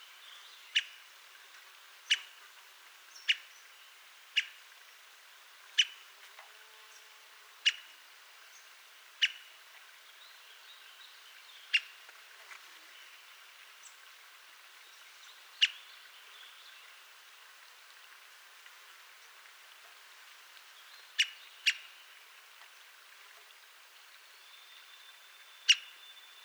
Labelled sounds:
American Three-toed Woodpecker (Picoides dorsalis)
- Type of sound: call